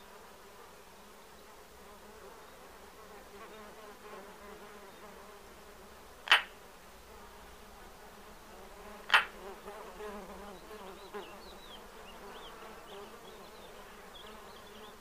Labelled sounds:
European Roller (Coracias garrulus)
- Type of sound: call